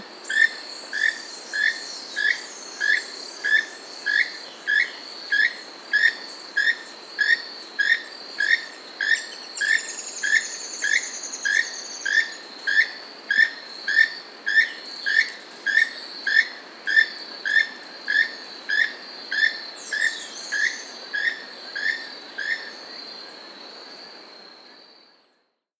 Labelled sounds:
Keel-billed Toucan (Ramphastos sulfuratus)
- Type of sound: song
- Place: Santa Marta, Magdalena, Colombia
- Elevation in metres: 1300
- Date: 2018-12-02 08:00